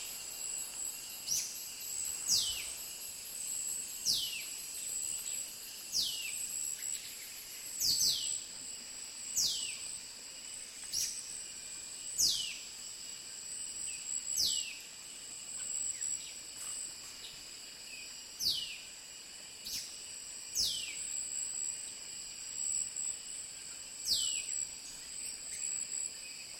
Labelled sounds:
Fulvous Shrike-Tanager (Lanio fulvus)
- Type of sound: song
- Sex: male
- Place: Saul, St Laurent Du Maroni, French Guiana
- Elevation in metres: 210
- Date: 2012-09-16 11:08
- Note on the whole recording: Distance to mic. 5m. Initially associating with mixed flock, but then remained in area (with female nearby) after flock moved on. Sentier Roche Bateau near airstrip